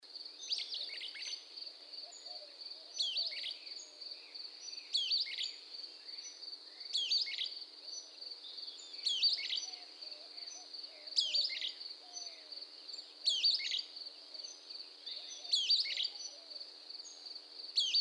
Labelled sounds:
Sulphur-bellied Flycatcher (Myiodynastes luteiventris)
- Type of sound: call, dawn song
- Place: Portal, Arizona, United States
- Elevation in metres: 1400
- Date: 2012-07-07 05:00